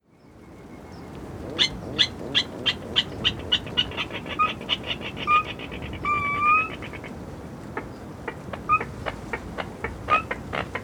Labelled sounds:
Virginia Rail (Rallus limicola)
- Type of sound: song
- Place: Oso Flaco Lake, Nipomo, California, United States
- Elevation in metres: 0
- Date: 2016-11-27 17:06
- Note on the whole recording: Second call at 0:43.5